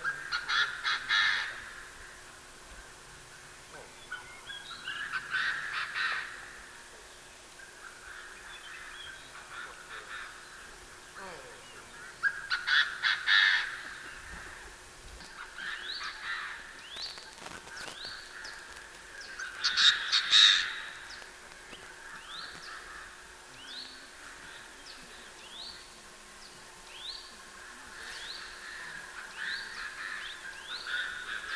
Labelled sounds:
Chinese Francolin (Francolinus pintadeanus)
- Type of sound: call